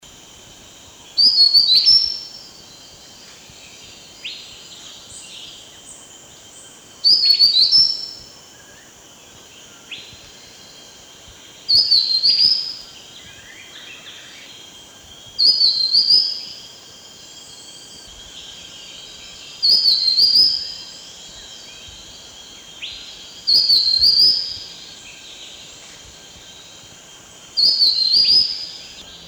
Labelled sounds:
Grey-headed Canary-flycatcher (Culicicapa ceylonensis)
- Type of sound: song
- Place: Bukit Teresek, Malaysia National Park (near Kuala Tahan), Pahang, Malaysia
- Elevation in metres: 320
- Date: 1984-04-26 09:40
- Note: One in middle storey of forest on slopes of Bukit Teresek